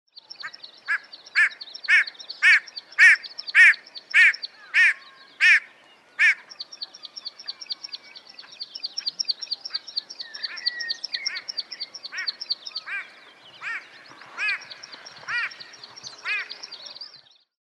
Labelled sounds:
White-bellied Go-away-bird (Crinifer leucogaster)